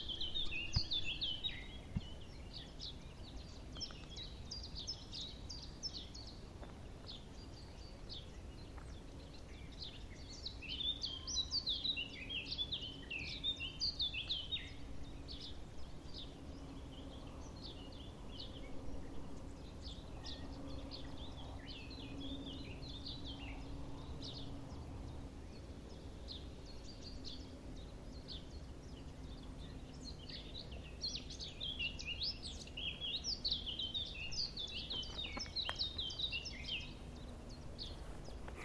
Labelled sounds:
Eurasian Blackcap (Sylvia atricapilla)
- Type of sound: song